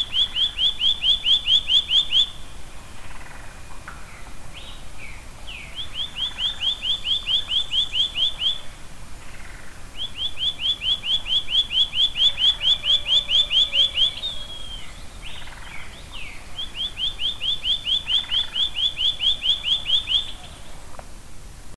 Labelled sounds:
Scrub Greenlet (Hylophilus flavipes)
- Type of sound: Song